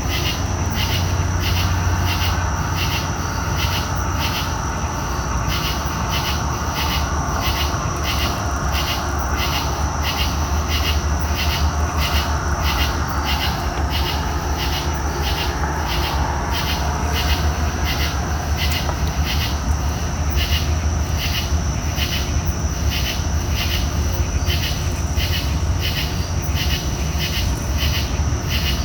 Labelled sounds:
Pterophylla camellifolia
- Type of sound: calling song